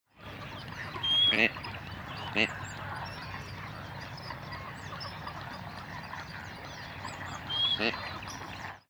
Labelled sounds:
Gadwall (Mareca strepera)
- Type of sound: song
- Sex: male
- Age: adult
- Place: Gmina Urszulin, Powiat włodawski, lubelskie, Poland
- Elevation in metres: 170
- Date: 2020-05-01 10:30